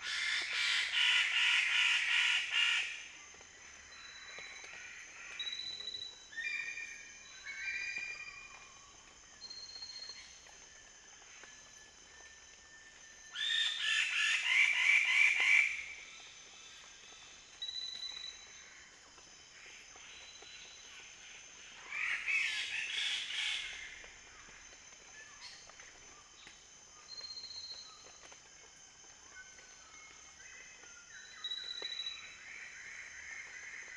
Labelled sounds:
Standardwing (Semioptera wallacii)
- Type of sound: song